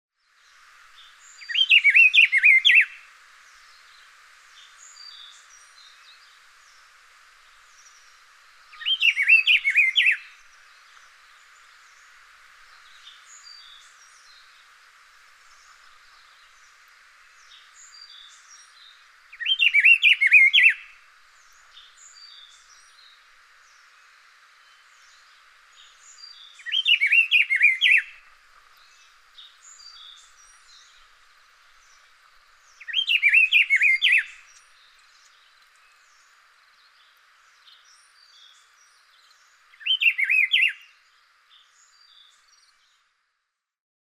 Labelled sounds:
Rufous-browed Peppershrike (Cyclarhis gujanensis)
- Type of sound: song
- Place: Puntarenas, Costa Rica
- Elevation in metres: 1400
- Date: 2013-05-28 05:18